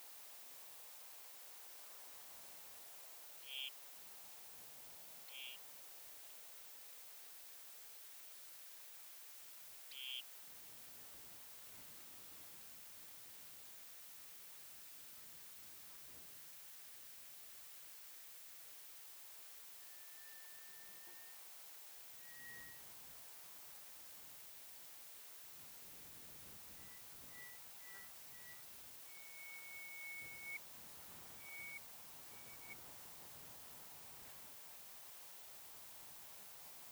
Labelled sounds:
Greater Hoopoe-Lark (Alaemon alaudipes)
- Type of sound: flight call, song
- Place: Aousserd road, Western Sahara, Morocco
- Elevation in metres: 200
- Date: 2024-01-02 12:30